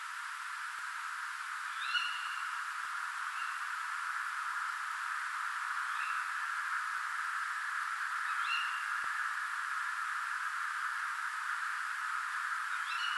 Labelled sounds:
Tawny Owl (Strix aluco)
- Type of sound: call